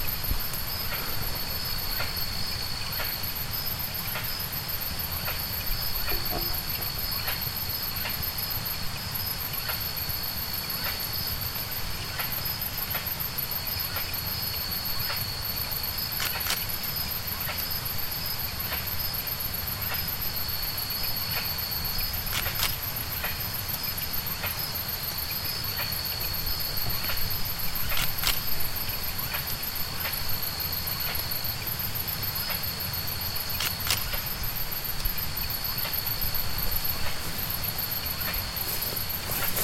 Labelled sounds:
Colombian Chachalaca (Ortalis columbiana)
- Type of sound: call
- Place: Angostura, Antioquia, Colombia
- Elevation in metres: 1900
- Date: 2016-04-08 17:30
- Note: Other single individual calling from a exposed perch at forest edge. Recording distance was 20 meters. Amplification applied (6 db)